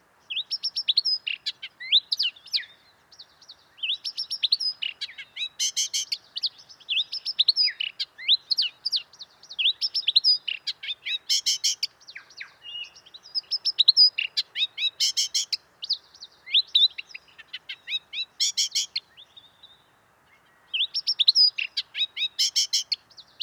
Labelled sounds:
Striated Fieldwren (Calamanthus fuliginosus)
- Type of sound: song